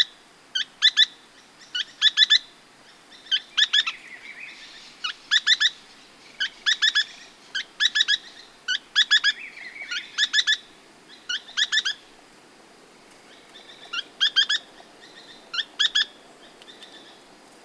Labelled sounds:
Spix's Spinetail (Synallaxis spixi)
- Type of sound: canto